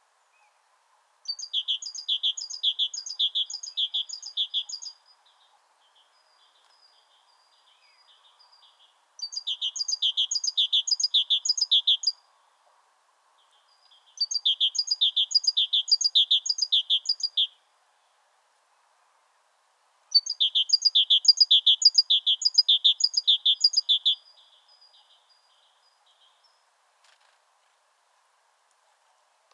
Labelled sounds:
Great Tit (Parus major)
- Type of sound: song